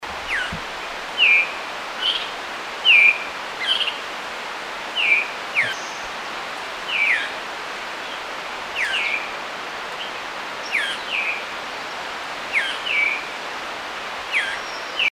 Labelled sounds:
Veery (Catharus fuscescens)
- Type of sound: call
- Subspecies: fuscescens
- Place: Alum Cave Trail, Great Smoky Mountains National Park, Sevier Co, Tennessee, United States
- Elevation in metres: 1500
- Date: 2012-06-03
- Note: several birds in a Rhododendron thicket